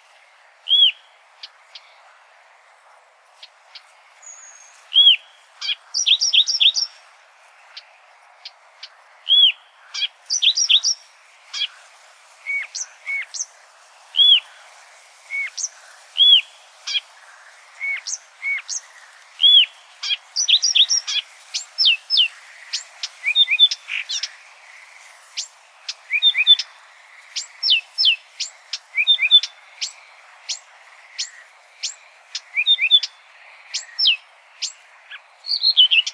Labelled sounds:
Blyth's Reed Warbler (Acrocephalus dumetorum)
- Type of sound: song